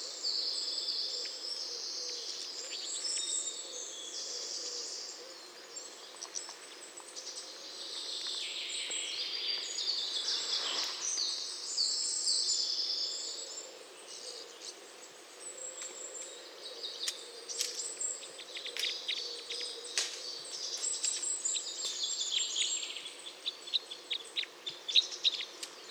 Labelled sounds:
Red Crossbill (Loxia curvirostra)